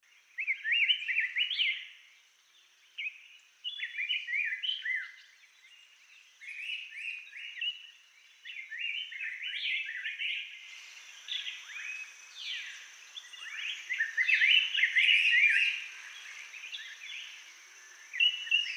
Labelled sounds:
Yellow Grosbeak (Pheucticus chrysopeplus)
- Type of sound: song
- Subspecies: aurantiacus
- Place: Campamento El Triunfo, Chiapas, Mexico
- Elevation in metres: 1900
- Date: 2015-03-23 07:14
- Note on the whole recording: chorus of two to three birds singing around the clearing